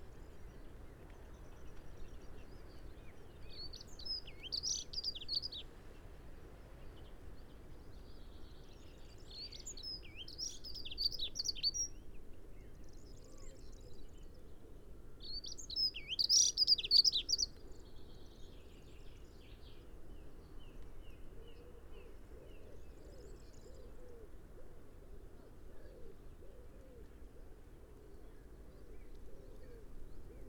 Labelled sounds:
Dunnock (Prunella modularis)
- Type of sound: song